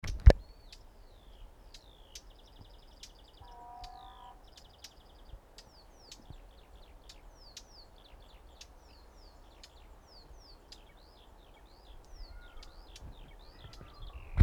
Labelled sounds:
Common Whitethroat (Curruca communis)
- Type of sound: alarm call
- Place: Siedlemin Potarzycka (near Siedlemin), jarociński, wielkopolskie, Poland
- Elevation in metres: 120
- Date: 2019-06-09 09:00